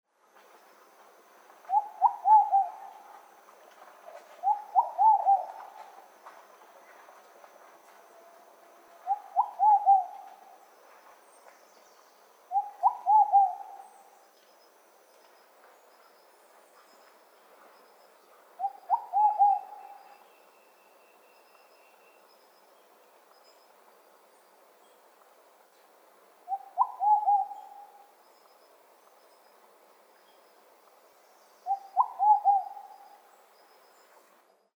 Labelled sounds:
Ruddy Pigeon (Patagioenas subvinacea)
- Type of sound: song
- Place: Reserva Las Tangaras, Mindo, Pichincha, Ecuador
- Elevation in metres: 1400
- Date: 2013-12-06 09:19